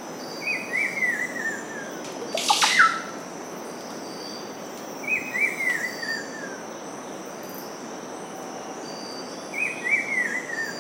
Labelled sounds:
Russet-backed Oropendola (Psarocolius angustifrons)
- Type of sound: song